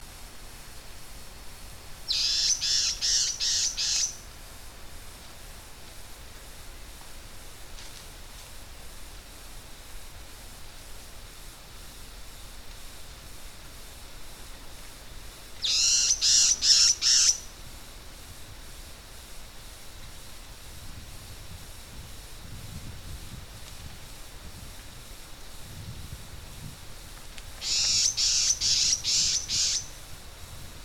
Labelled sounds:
Rufous-tailed Antbird (Drymophila genei)
- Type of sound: call
- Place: Algulhas Negras road, Rio de Janeiro, Brazil
- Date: 2004-07-31 06:30
- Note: ID certainty 100%. (Archiv. tape 328 side B track 5 seq. A)